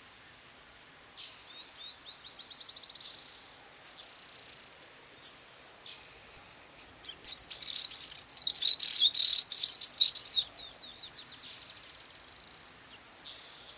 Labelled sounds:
Townsend's Warbler (Setophaga townsendi)